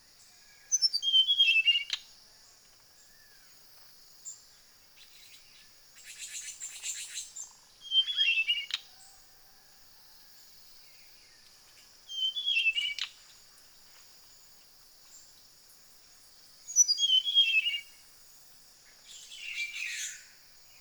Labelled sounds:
Banggai Jungle Flycatcher (Cyornis pelingensis)
- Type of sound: song